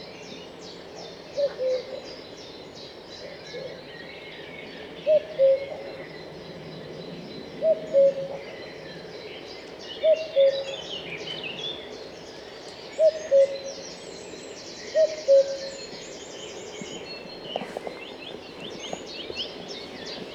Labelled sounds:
Common Cuckoo (Cuculus canorus)
- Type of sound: song